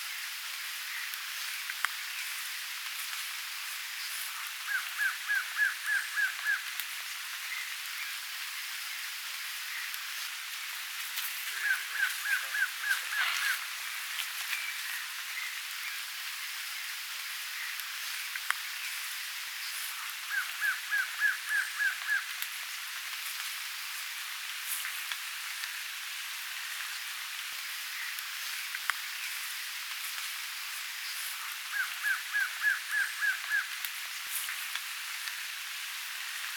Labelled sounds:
Variable Antshrike (Thamnophilus caerulescens)
- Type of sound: call
- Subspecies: cearensis
- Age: adult
- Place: Pacoti, Ceará, Brazil
- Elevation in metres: 800
- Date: 2022-03-16 16:00
- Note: Calls from single individual in the woods at about 900 m